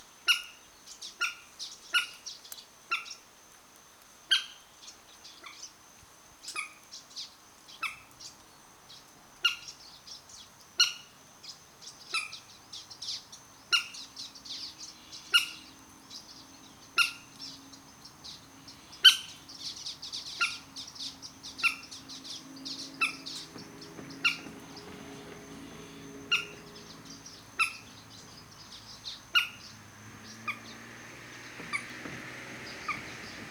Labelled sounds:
Common Moorhen (Gallinula chloropus)
- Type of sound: call
- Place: Santiago (near Tavira), Tavira, Faro, Portugal
- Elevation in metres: 10
- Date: 2019-07-12 10:40
- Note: Recorder: Zoom H1n. Editing: Audacity (High-pass filter 250Hz/6dB, sound normalized to -3dB). Small stream with intense cane field and tabu